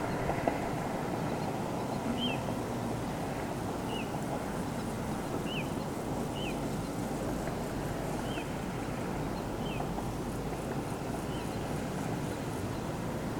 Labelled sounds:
Little Ringed Plover (Charadrius dubius)
- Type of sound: nocturnal flight call
- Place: Moeskroen, Henegouwen, Waals Gewest, Belgium
- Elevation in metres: 30
- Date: 2020-06-23 23:50